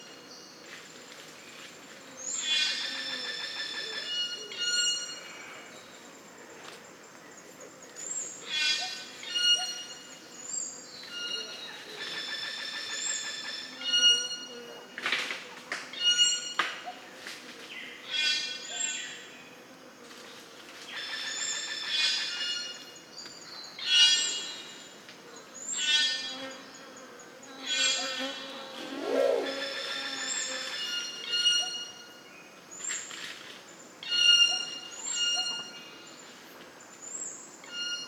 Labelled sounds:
Spangled Drongo (Dicrurus bracteatus)